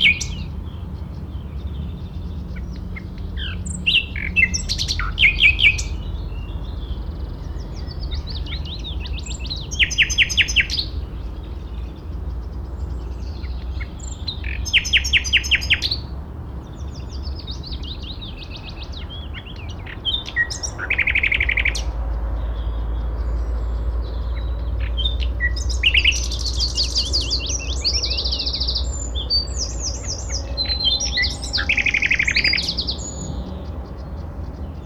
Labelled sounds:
Common Nightingale (Luscinia megarhynchos)
- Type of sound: song